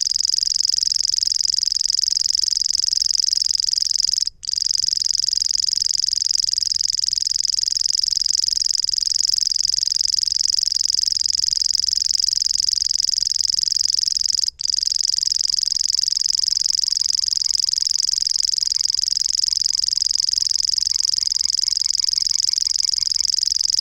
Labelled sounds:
Common Grasshopper Warbler (Locustella naevia)
- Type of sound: song